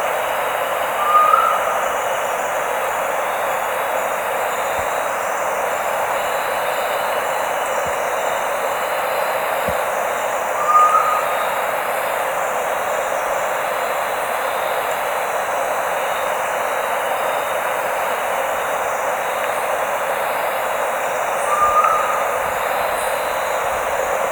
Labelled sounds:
Sulawesi Scops Owl (Otus manadensis)
- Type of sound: song